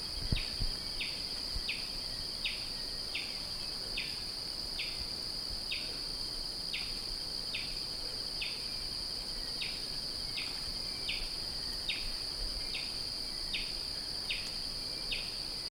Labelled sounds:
Hepatic Tanager (Piranga hepatica)
- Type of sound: call